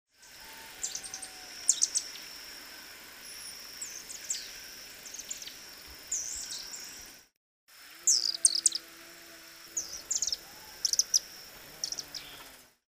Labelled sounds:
Band-rumped Swift (Chaetura spinicaudus)
- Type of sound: flight call
- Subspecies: spinicaudus
- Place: Centre spatial guyanais, Cayenne, French Guiana
- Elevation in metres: 120
- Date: 2015-01-04 09:30
- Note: Two records appended